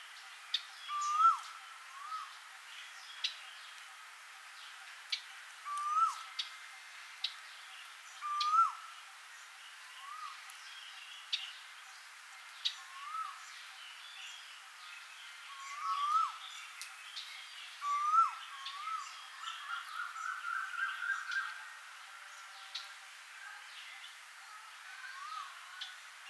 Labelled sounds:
Radde's Warbler (Phylloscopus schwarzi)
- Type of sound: call